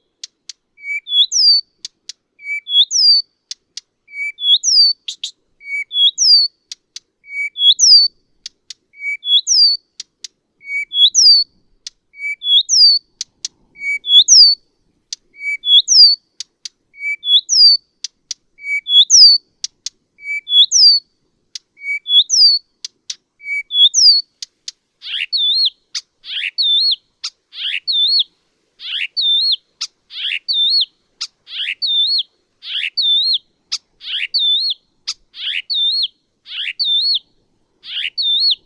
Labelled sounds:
Blyth's Reed Warbler (Acrocephalus dumetorum)
- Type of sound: song